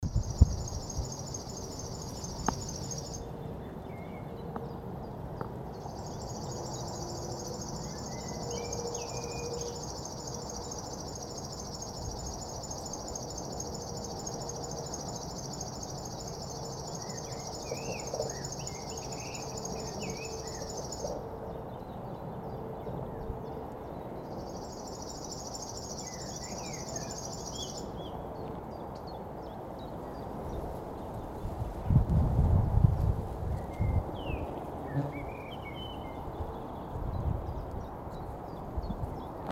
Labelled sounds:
River Warbler (Locustella fluviatilis)
- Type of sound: song
- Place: Naditychi, Mykolaivs'kyi district, L'vivs'ka oblast, Ukraine
- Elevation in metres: 260
- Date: 2018-06-15 19:00